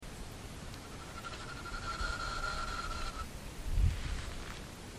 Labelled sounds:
South American Snipe (Gallinago paraguaiae)
- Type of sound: flight call
- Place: Banhado do Maçarico, Rio Grande, Rio Grande do Sul, Brazil
- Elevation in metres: 12
- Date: 2012-06-02 16:00
- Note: Aerial display in muddy sector at the margin of sawgrass marsh